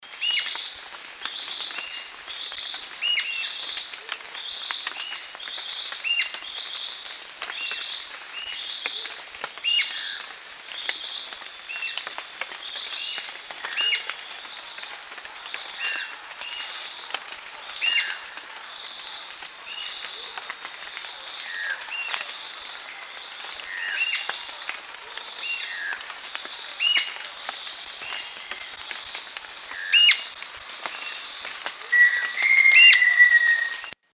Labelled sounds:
Amazonian Royal Flycatcher (Onychorhynchus coronatus)
- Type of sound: call
- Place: Reserva Extrativista Alto Juruá. Pedra Pintada, Brazil
- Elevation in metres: 240
- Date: 1999-09-16 17:40
- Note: várzea forest - 3 birds calling - one seen after playback